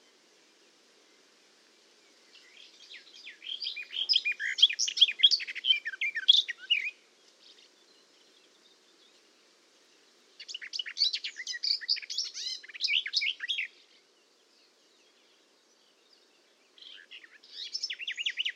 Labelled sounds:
Garden Warbler (Sylvia borin)
- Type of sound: song